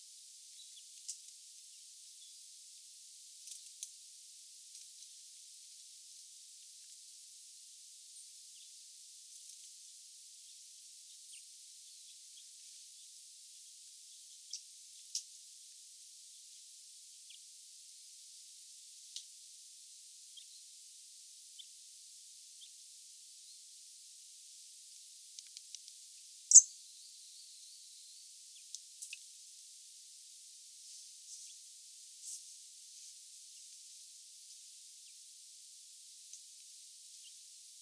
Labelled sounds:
Red Warbler (Cardellina rubra)
- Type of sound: call